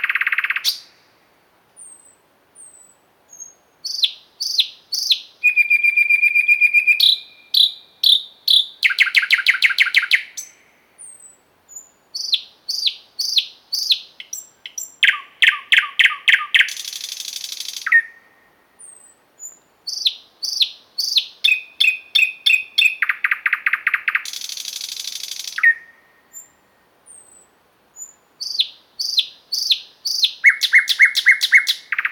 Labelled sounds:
Thrush Nightingale (Luscinia luscinia)
- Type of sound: song